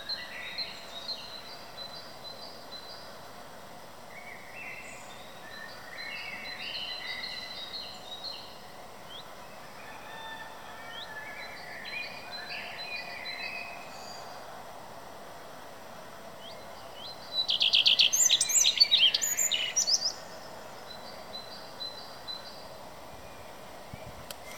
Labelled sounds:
Common Redstart (Phoenicurus phoenicurus)